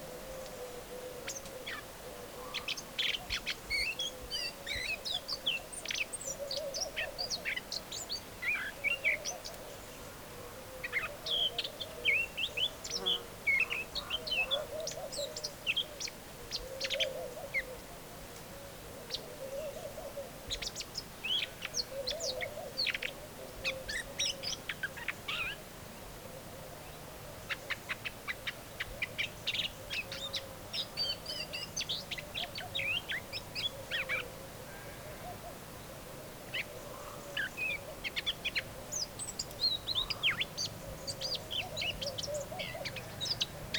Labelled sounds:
Eurasian Blackcap (Sylvia atricapilla)
- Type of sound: subsong